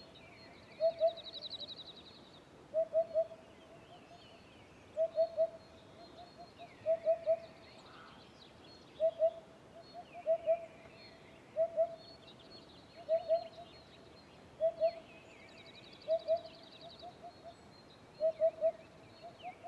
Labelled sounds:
Eurasian Hoopoe (Upupa epops)
- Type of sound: song